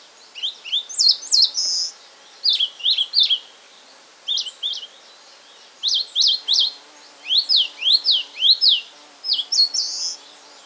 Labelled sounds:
Eastern Crowned Warbler (Phylloscopus coronatus)
- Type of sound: song
- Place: 东灵山, Beijing, China
- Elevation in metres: 1100
- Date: 2023-05-28 08:52